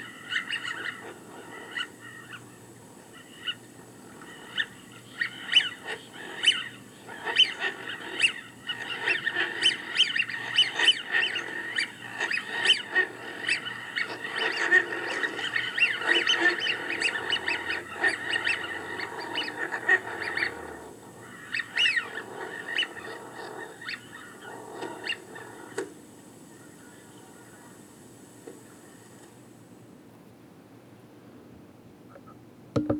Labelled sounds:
Eurasian Wigeon (Mareca penelope)